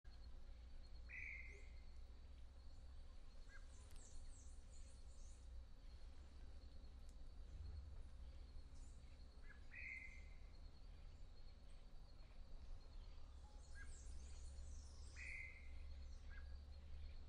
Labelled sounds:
Brown Tinamou (Crypturellus obsoletus)
- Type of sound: call
- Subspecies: punensis
- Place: Nor Yungas, Departamento de La Paz, Bolivia
- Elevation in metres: 1600
- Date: 2016-09-17 07:00
- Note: Three single calls